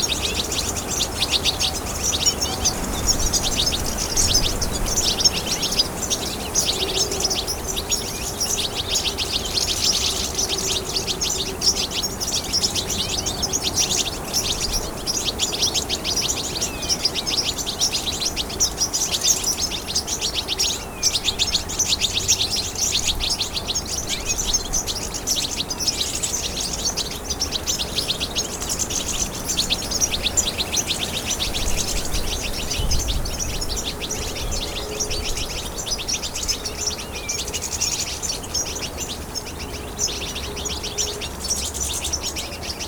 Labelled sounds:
European Goldfinch (Carduelis carduelis)
- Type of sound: call